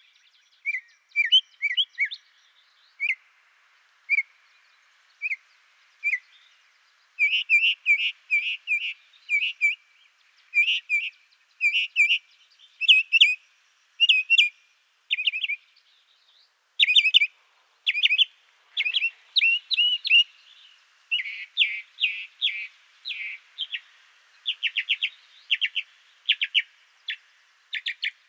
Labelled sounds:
Northern Mockingbird (Mimus polyglottos)
- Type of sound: song